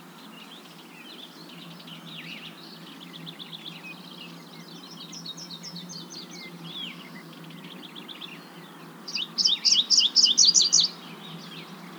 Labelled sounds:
MacGillivray's Warbler (Geothlypis tolmiei)
- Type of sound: song